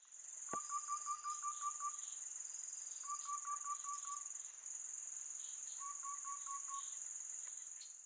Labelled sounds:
White-spotted Flufftail (Sarothrura pulchra)
- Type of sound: song
- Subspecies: pulchra
- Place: Wulki Farm, Careysburg, Montserrado, Liberia
- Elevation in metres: 30
- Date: 2015-08-23 16:00